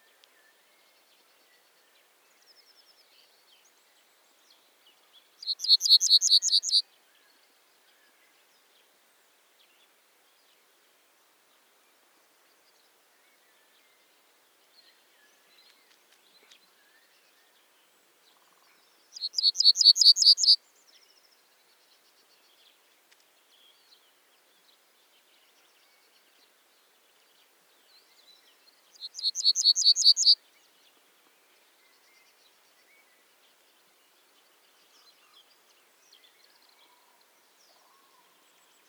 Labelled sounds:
Yellowhammer (Emberiza citrinella)
- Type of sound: song